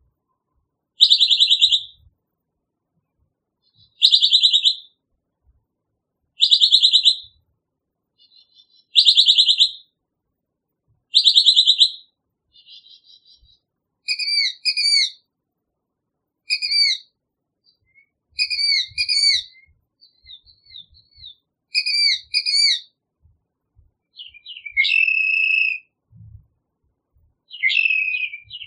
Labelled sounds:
Northern Mockingbird (Mimus polyglottos)
- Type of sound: call